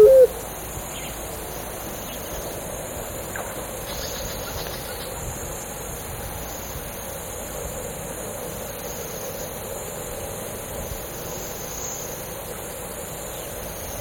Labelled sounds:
Black-billed Coucal (Centropus bernsteini)
- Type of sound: song